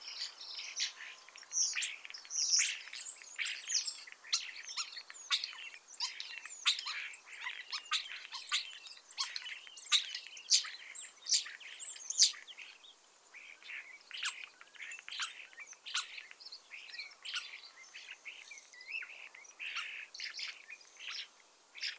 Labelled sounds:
Common Starling (Sturnus vulgaris)
- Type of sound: song